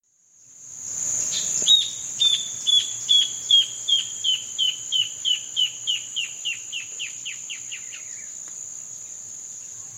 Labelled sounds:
Greater Thornbird (Phacellodomus ruber)
- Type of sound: song
- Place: Parque Nacional de Ilha Grande, São Jorge do Patrocínio, Paraná., Brazil
- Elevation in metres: 380
- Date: 2020-10-04 11:00